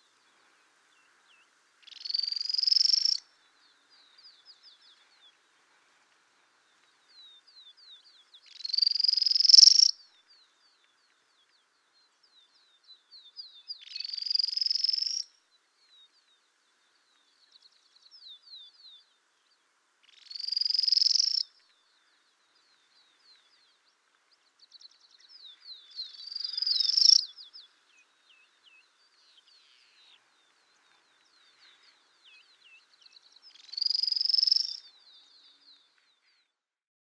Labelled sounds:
Austral Canastero (Asthenes anthoides)